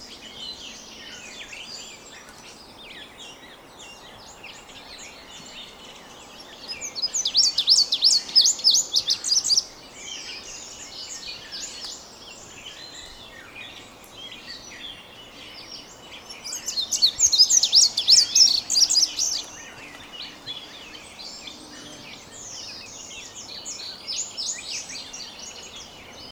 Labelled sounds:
Indigo Bunting (Passerina cyanea)
- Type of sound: song